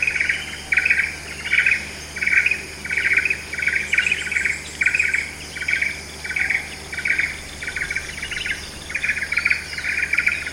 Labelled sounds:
Blue-eared Barbet (Psilopogon duvaucelii)
- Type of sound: call, song
- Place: Rainforest Discovery Center, Forest Trail, Sepilok, Sandakan, Sabah, Malaysia
- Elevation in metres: 20
- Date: 2015-01-09 10:30